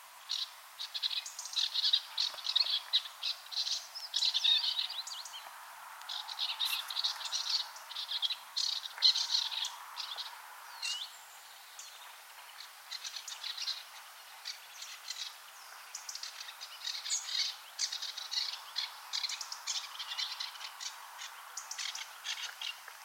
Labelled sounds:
Sedge Warbler (Acrocephalus schoenobaenus)
- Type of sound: song
- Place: Alhagen våtmark, Nynäshamn, Södermanland, Sweden
- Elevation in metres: 20
- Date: 2014-07-21 06:30
- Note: Zoom H6 Intern mics Wetland area, possible juvenile bird